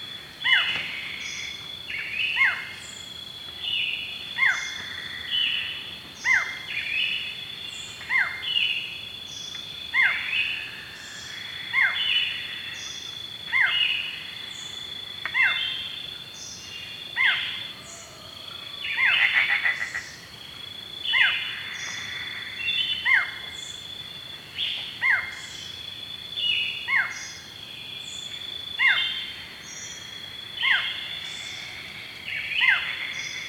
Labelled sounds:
Barred Forest Falcon (Micrastur ruficollis)
- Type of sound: song